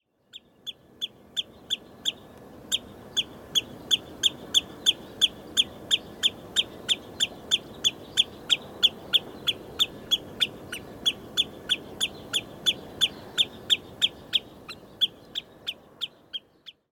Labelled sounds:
Wood Sandpiper (Tringa glareola)
- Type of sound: alarm call
- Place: Sentina Natural Regional Reserve, San Benedetto del Tronto, AP, Italy
- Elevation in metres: 0
- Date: 2022-04-15 06:30
- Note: Alarming in shallow water